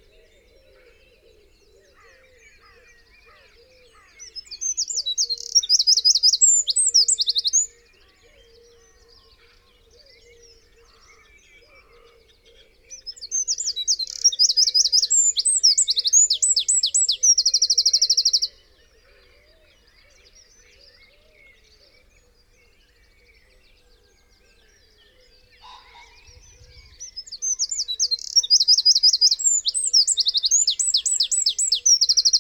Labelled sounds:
Eurasian Wren (Troglodytes troglodytes)